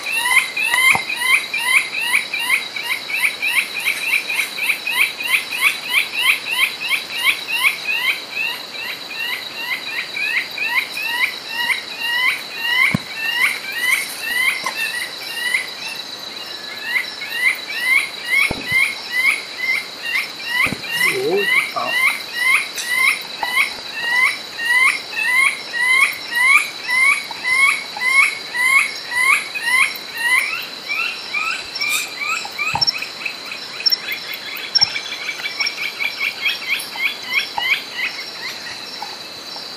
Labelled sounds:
Planalto Woodcreeper (Dendrocolaptes platyrostris)
- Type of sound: song
- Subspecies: intermedius
- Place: Porto Franco, Maranhão Ecopousada Brasil, Brazil
- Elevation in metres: 280
- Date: 2019-07-14 6:11